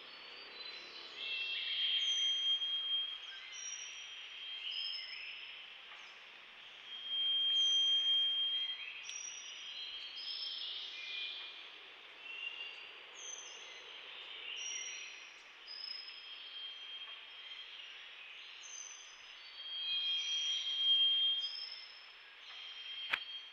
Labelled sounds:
Green Cochoa (Cochoa viridis)
- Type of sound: song